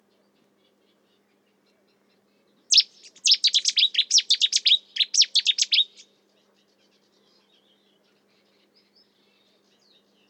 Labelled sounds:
Cetti's Warbler (Cettia cetti)
- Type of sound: call, song
- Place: Cahore Marsh, Ireland
- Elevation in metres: 0
- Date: 2022-05-06 20:00